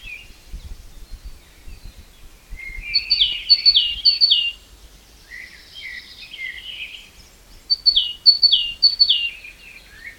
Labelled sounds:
Great Tit (Parus major)
- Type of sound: song